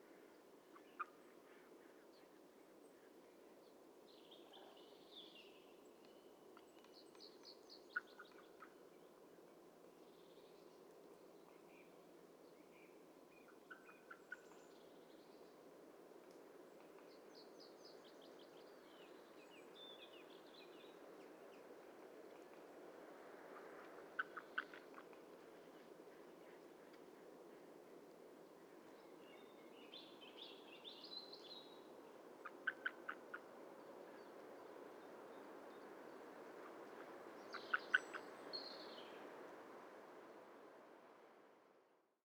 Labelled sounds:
White-tailed Eagle (Haliaeetus albicilla)
- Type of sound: alarm call